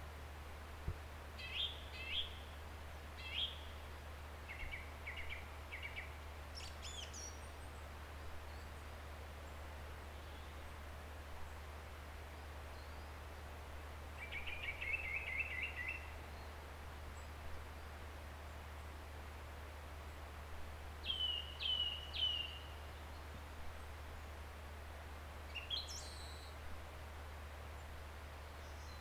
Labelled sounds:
Song Thrush (Turdus philomelos)
- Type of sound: subsong